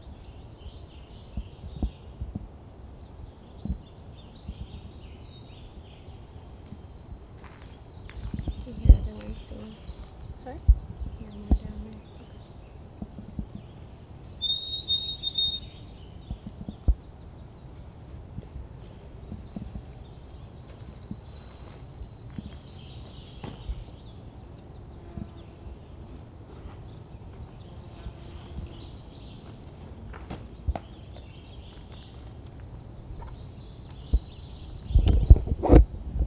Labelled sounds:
White-throated Sparrow (Zonotrichia albicollis)
- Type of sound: song